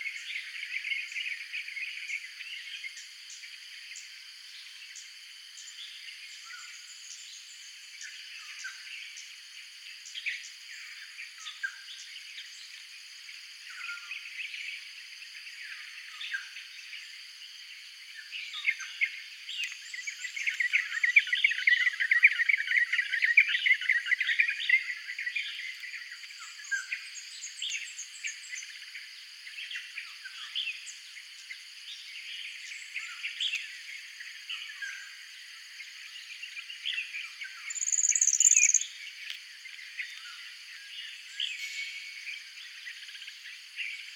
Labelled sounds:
Lanceolated Warbler (Locustella lanceolata)